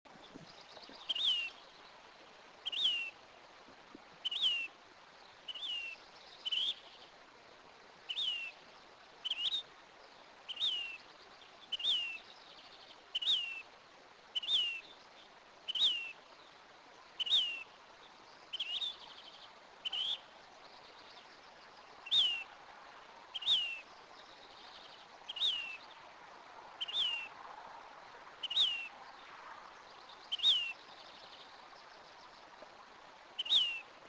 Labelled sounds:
Say's Phoebe (Sayornis saya)
- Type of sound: song
- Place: South Campground, Zion NP, Utah, United States
- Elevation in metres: 1225
- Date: 2011-06-17 07:20